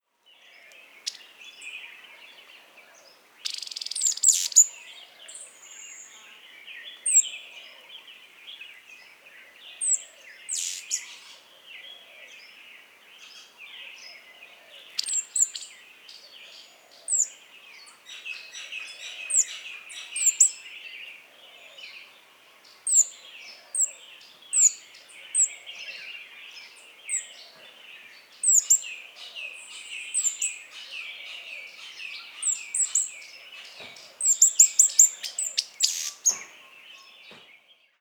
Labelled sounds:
Mauritius Fody (Foudia rubra)
- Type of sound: call
- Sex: female, male
- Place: Alexandra Falls, Black River Gorges National Park, Savanne District, Mauritius
- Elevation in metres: 650
- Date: 2017-10-03 09:20